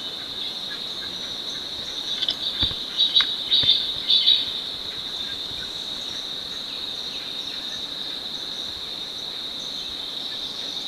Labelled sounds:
Tanzanian Illadopsis (Illadopsis distans)